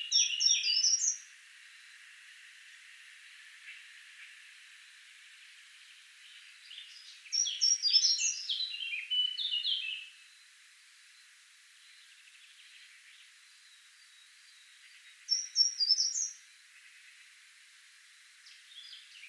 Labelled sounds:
Short-toed Treecreeper (Certhia brachydactyla)
- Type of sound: song